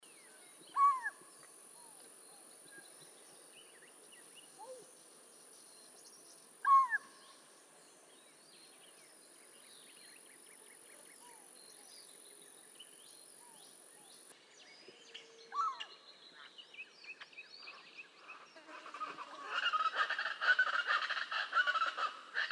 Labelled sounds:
Sinaloa Crow (Corvus sinaloae)
- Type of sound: call
- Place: Las Cabras, Álamos, Sonora, Mexico
- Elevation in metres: 300
- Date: 2018-07-21 08:16
- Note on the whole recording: interval shortened at 0:14 for earlier recording of chachalacas that included the same bird; gain increased at 1:50 for three calls (though at cost, now more heavily filtered); a rather clear call, not a commonly-heard one, or is this a bird that can't manage to be polyphonic and so sounds clear?